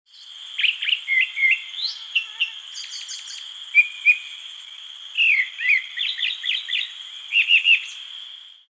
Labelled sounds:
Pale-breasted Thrush (Turdus leucomelas)
- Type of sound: song
- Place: Reserva Limoy, Alto Parana, Paraguay
- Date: 2000-09-10